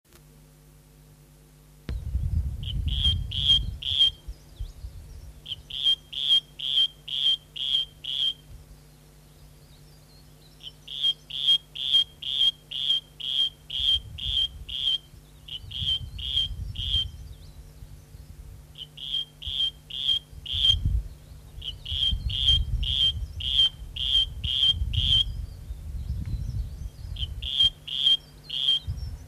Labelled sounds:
Javan Bush Warbler (Locustella montis)
- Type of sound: song
- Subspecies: montis
- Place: Mount Bromo, East Java, Indonesia
- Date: 2002-05-05 08:00
- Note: Sometimes considered a separate sp. B. montis = Javan Bush-Warbler